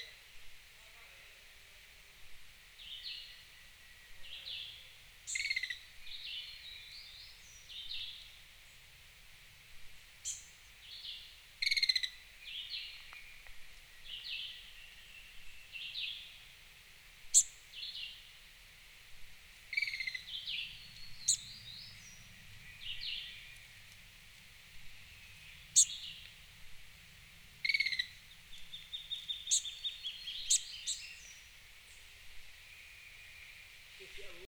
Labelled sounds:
Eye-ringed Tody-Tyrant (Hemitriccus orbitatus)
- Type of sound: call